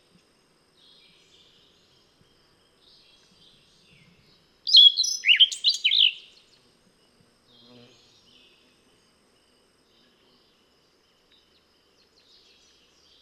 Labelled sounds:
Orange-billed Nightingale-Thrush (Catharus aurantiirostris)
- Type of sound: song